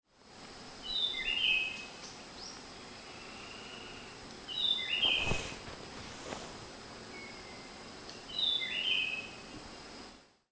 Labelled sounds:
White-breasted Wood Wren (Henicorhina leucosticta)
- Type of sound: song
- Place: Reserva de Vida Silvestre El Armado, Olancho, Honduras
- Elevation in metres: 1900
- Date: 2013-05-10 08:00